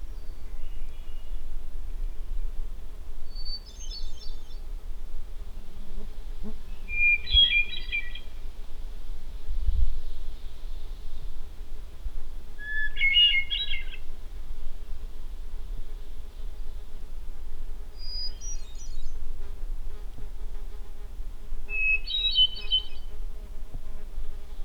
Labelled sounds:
Hermit Thrush (Catharus guttatus)
- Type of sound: song